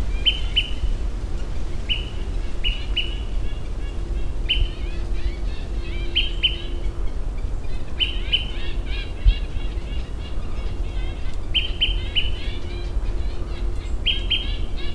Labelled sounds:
Olive-sided Flycatcher (Contopus cooperi)
- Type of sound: call